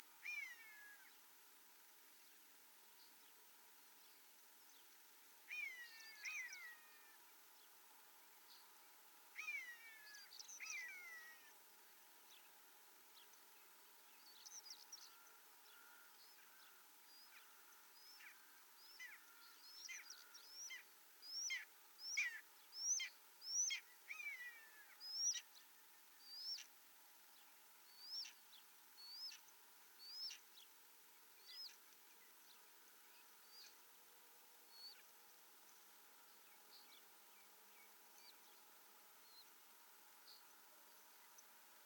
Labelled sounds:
Common Buzzard (Buteo buteo)
- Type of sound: call, flight call, song
- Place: Grande-Rivière Château, Jura, Bourgogne-Franche-Comté, France
- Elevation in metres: 1100
- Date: 2021-04-10 07:00